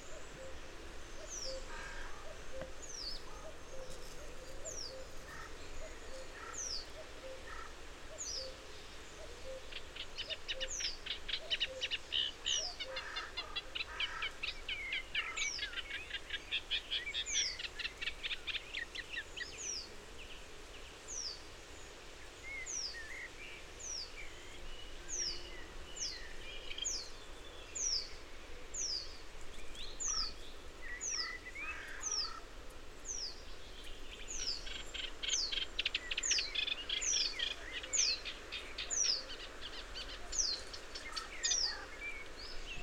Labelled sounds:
Common Reed Bunting (Emberiza schoeniclus)